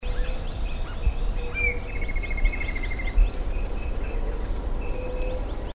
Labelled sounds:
Northern White-fringed Antwren (Formicivora intermedia)
- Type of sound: call
- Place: Colombia Albania (Guajira), Colombia
- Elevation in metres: 400
- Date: 2005-06-15 08:00